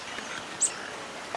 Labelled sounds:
Reddish Hermit (Phaethornis ruber)
- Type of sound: flight call
- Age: adult
- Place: Parque Estadual Altamiro de Moura Pacheco, Goianápolis, Goiás, Brazil
- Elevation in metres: 800
- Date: 2022-07-27 8:01